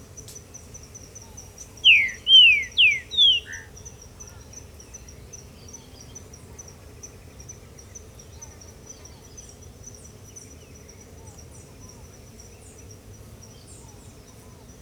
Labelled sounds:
Green-winged Saltator (Saltator similis)
- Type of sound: song